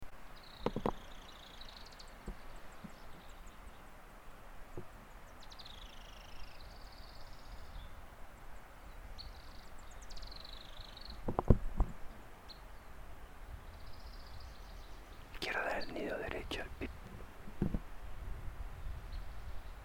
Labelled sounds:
Buff-winged Cinclodes (Cinclodes fuscus)
- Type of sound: alarm call, call
- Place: Valle Challhuaco, Bariloche (PN Nahuel Huapi), Río Negro, Argentina
- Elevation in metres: 1500
- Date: 2012-11-10 00:00
- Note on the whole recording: López-Lanús (2019) Lenga Cinclodes. BLL359/33 (A,TDA)